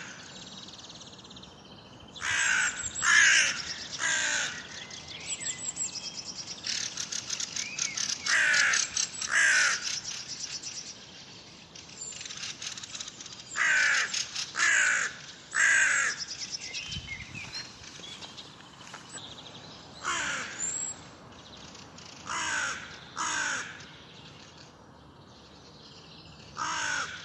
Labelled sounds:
Hooded Crow (Corvus cornix)
- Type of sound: alarm call